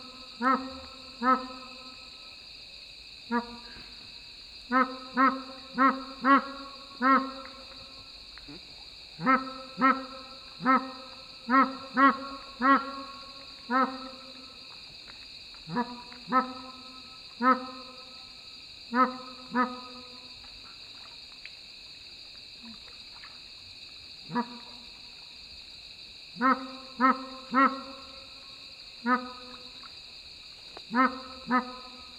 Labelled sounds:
Magpie Goose (Anseranas semipalmata)
- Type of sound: call